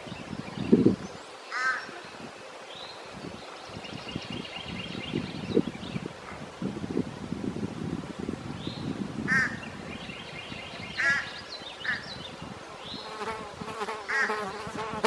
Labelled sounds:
Fish Crow (Corvus ossifragus)
- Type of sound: call